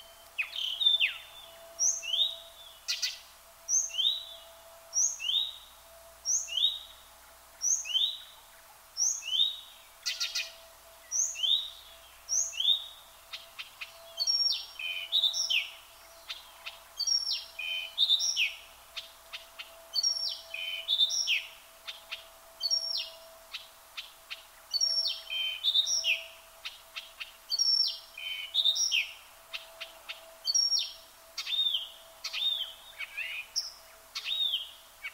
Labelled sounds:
Blyth's Reed Warbler (Acrocephalus dumetorum)